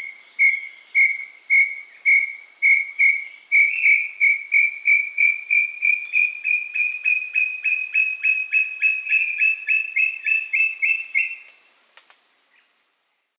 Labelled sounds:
Brown Tinamou (Crypturellus obsoletus)
- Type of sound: song